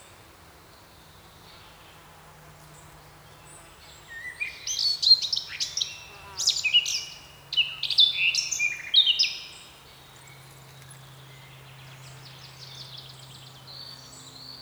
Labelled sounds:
Eurasian Blackcap (Sylvia atricapilla)
- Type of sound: song